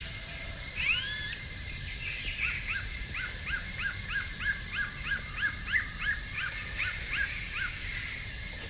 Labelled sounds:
Smooth-billed Ani (Crotophaga ani)
- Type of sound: call, song
- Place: Setor Samambaia - Goiânia, Goiás., Brazil
- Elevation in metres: 750
- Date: 2013-11-11 09:00